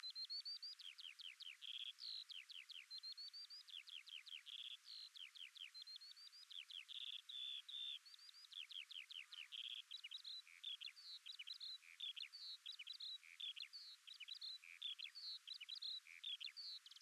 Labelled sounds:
Eurasian Skylark (Alauda arvensis)
- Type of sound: song
- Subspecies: arvensis
- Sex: male
- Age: adult
- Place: Argyll and Bute Council, Scotland, United Kingdom
- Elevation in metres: 10
- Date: 2023-06-12 13:00